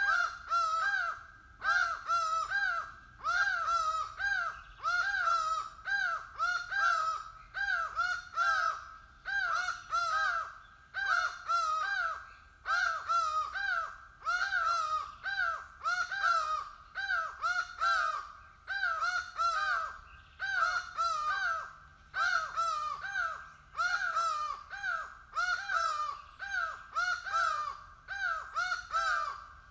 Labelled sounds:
Laughing Falcon (Herpetotheres cachinnans)
- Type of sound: duet